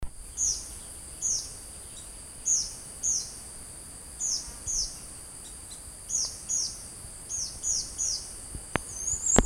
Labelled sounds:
Yellow-breasted Warbler (Phylloscopus montis)
- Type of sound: call
- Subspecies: barisanus
- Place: Beutong, Kabupaten Nagan Raya, Aceh, Indonesia
- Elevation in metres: 1400
- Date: 2019-12-06 09:00